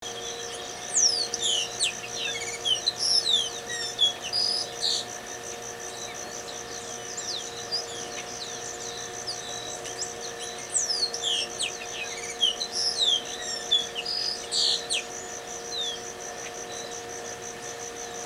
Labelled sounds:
Greyish Baywing (Agelaioides badius)
- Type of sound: song
- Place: Brazil Estância Santa Maria - Jaguarão, Rio Grande do Sul, Brazil
- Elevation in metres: 25
- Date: 2006-01-02 20:50